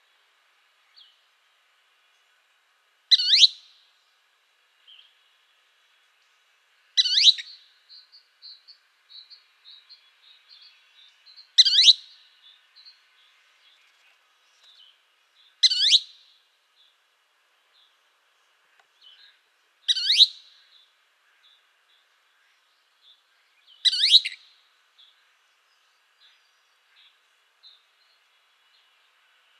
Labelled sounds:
Thick-billed Kingbird (Tyrannus crassirostris)
- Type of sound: call